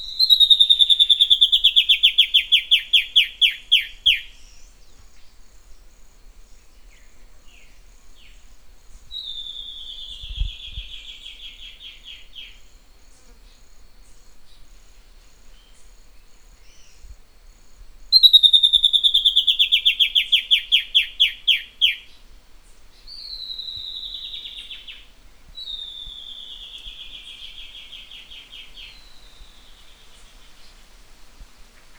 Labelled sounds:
White-bellied Antbird (Myrmeciza longipes)
- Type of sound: song